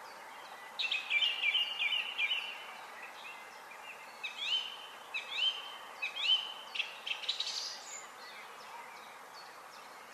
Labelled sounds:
Song Thrush (Turdus philomelos)
- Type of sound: song